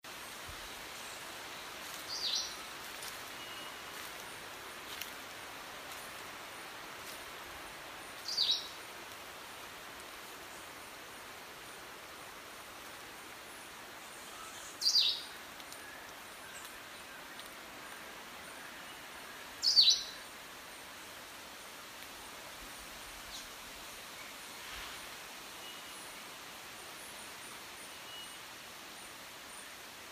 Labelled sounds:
Lesser Greenlet (Pachysylvia decurtata)
- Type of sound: call, song
- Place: Reserva Curi-Cancha, Monteverde, Costa Rica
- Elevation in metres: 1500
- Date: 2016-07-30 08:00
- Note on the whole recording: About 25ft up in a tree foraging. Amplified and high pass filter with Audacity